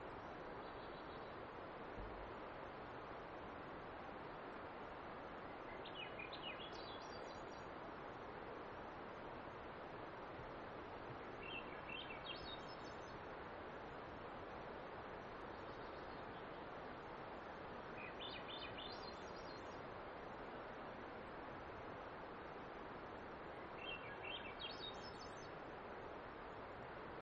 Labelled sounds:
Swainson's Thrush (Catharus ustulatus)
- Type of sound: song